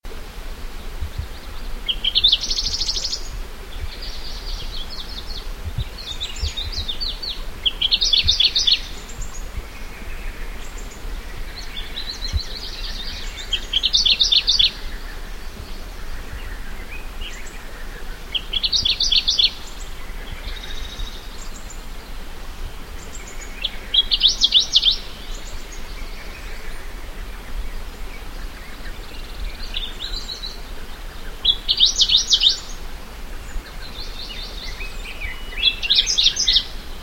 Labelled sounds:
Grey-crowned Warbler (Phylloscopus tephrocephalus)
- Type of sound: song
- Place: Hunan province, Ba Da Gong Shan, China
- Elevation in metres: 1500
- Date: 2010-06-05